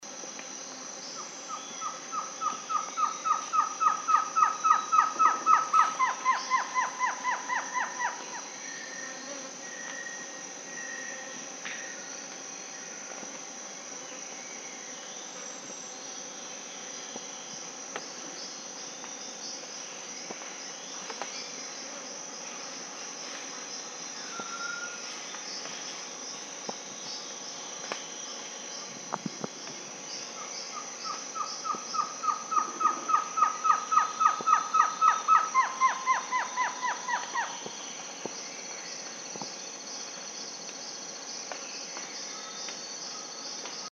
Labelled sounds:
Green-backed Trogon (Trogon viridis)
- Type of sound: song
- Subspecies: viridis
- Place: Shiripuno Amazon Lodge, Huaorani reserve, border of Orellana and Pastaza, Ecuador
- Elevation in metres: 220
- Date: 2007-05-11 08:13